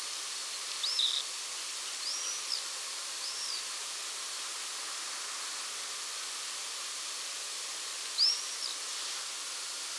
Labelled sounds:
Pallid Swift (Apus pallidus)
- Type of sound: nocturnal flight call
- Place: Premià de Mar, Spain
- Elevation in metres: 0
- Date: 2021-05-17 03:00